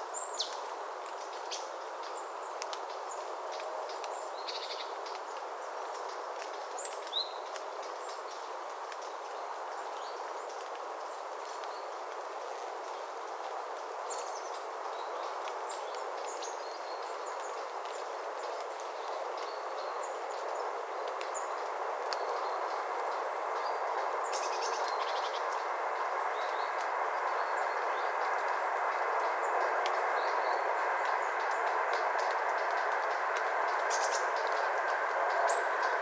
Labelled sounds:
Great Tit (Parus major)
- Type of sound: call